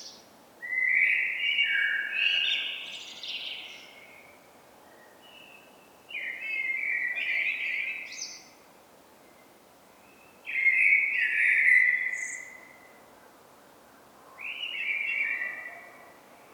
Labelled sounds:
Common Blackbird (Turdus merula)